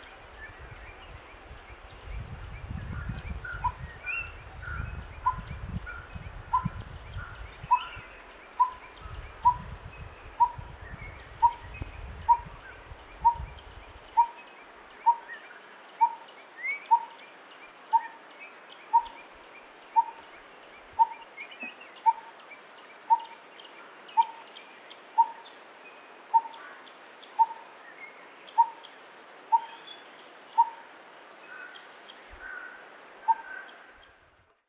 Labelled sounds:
Coppersmith Barbet (Psilopogon haemacephalus)
- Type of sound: song